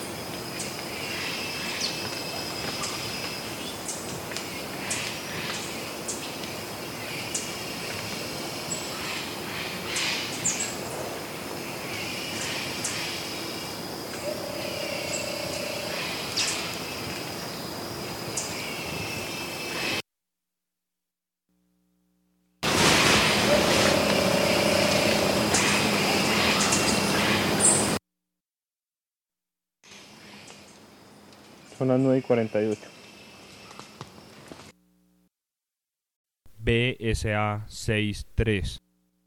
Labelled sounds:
Red-headed Barbet (Eubucco bourcierii)